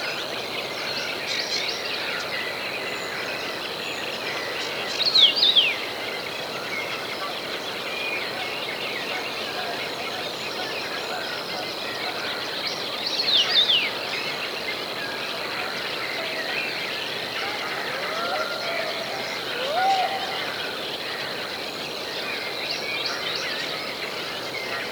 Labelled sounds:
Savi's Warbler (Locustella luscinioides)
- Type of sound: song